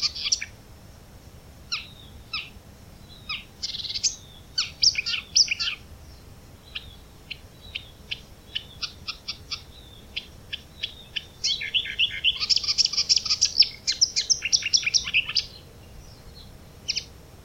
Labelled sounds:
Marsh Warbler (Acrocephalus palustris)
- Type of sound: song